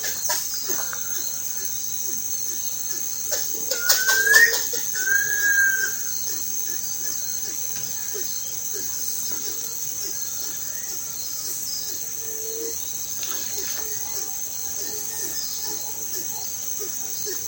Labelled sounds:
Barred Puffbird (Nystalus radiatus)
- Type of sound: song